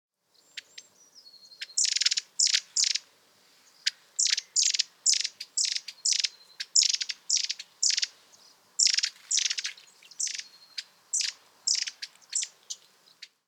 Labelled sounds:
Long-tailed Tit (Aegithalos caudatus)
- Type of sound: call
- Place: Tiptree, Essex, England, United Kingdom
- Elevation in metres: 30
- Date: 2018-04-05 17:00